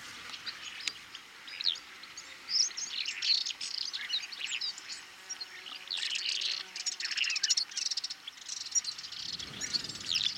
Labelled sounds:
Calandra Lark (Melanocorypha calandra)
- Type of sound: flight call